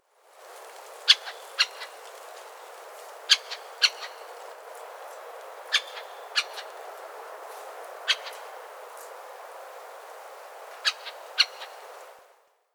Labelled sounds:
Velasquez's Woodpecker (Melanerpes santacruzi)
- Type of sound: call
- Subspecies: polygrammus
- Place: near Tehuantepec, Oaxaca, Mexico
- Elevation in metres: 60
- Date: 2006-01-06 18:30